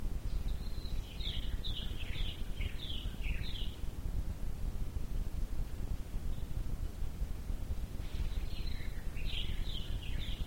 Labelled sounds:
White-browed Robin-Chat (Cossypha heuglini)
- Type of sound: duet, song
- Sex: female, male
- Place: Kadoma, Kadoma, Mashonaland West, Zimbabwe
- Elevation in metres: 1200
- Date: 2014-04-11 06:30